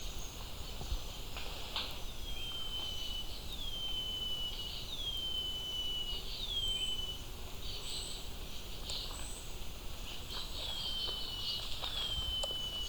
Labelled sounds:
Brown-headed Greenlet (Hylophilus brunneiceps)
- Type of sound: song
- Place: Tabajos tracks, Sao Gabriel da Cachoeira, Amazonas, Brazil
- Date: 2006-07-24 07:00
- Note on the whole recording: ID certainty 100%. (Archiv. tape 393 side B track 38 seq. A)